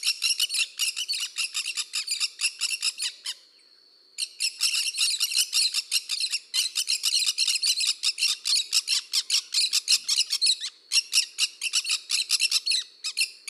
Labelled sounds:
Green-cheeked Parakeet (Pyrrhura molinae)